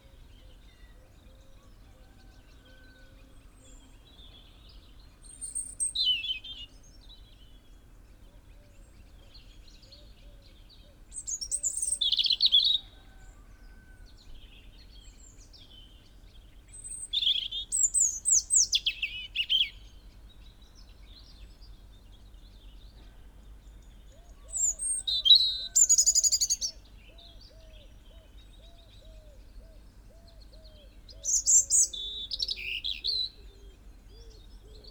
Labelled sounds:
European Robin (Erithacus rubecula)
- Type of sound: song